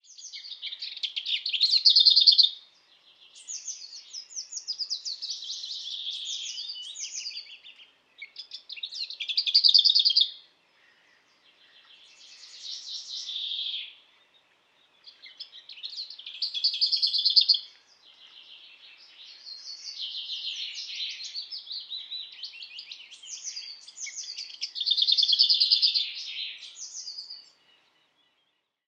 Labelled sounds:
Lesser Whitethroat (Curruca curruca)
- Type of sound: song
- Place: Bådahällan, Umeå Municipality, Västerbotten County, Sweden
- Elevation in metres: 0
- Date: 2023-05-14 07:00